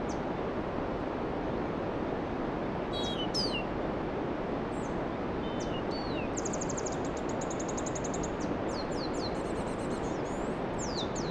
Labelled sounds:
Black-and-white Seedeater (Sporophila luctuosa)
- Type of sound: duet
- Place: Villamaría, Caldas, Colombia
- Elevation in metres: 1900
- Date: 2020-12-04 11:30